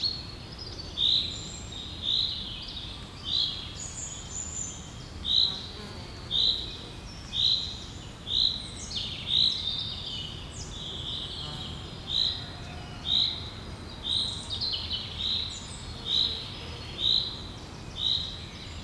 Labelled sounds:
Common Chaffinch (Fringilla coelebs)
- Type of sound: call